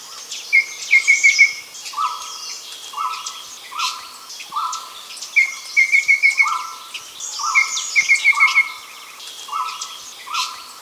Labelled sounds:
Golden Babbler (Cyanoderma chrysaeum)
- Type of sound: song
- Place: Doi Inthanon National Park, KM 37.5, Thailand
- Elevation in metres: 1700
- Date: 1986-01-26 08:00
- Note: A few birds in lower storey, at edge of forest along Mae Chaem Road